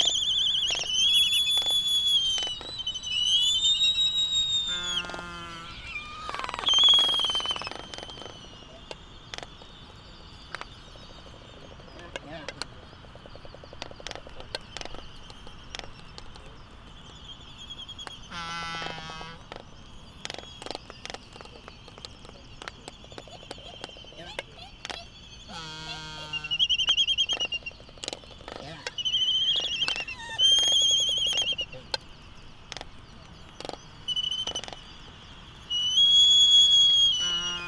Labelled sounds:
Laysan Albatross (Phoebastria immutabilis)
- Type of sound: call